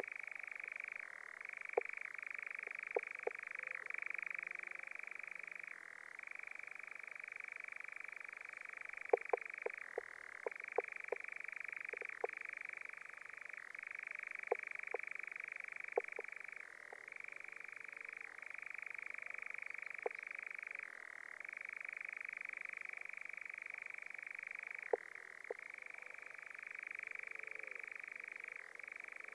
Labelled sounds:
European Nightjar (Caprimulgus europaeus)
- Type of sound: song